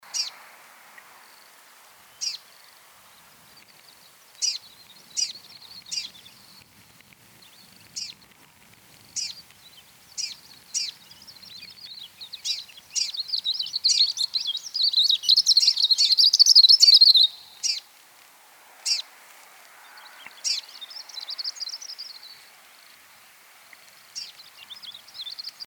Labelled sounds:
Orange-breasted Sunbird (Anthobaphes violacea)
- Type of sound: call
- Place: St Lowry's Pass, Western Cape, South Africa
- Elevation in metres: 500
- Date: 2019-10-19 06:47